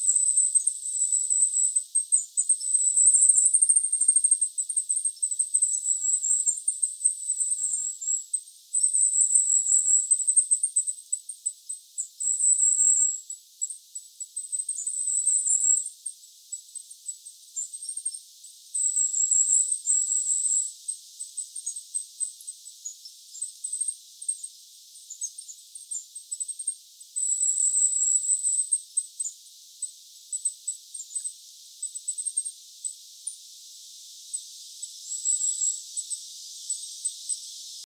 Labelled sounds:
Goldcrest (Regulus regulus)
- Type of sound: call